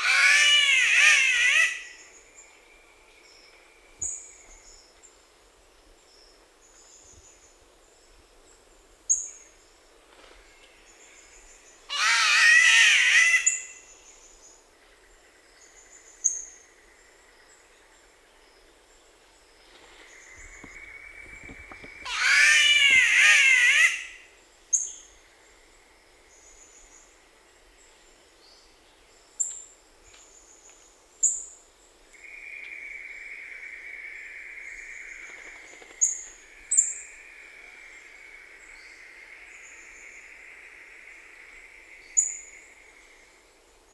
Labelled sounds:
Green Catbird (Ailuroedus crassirostris)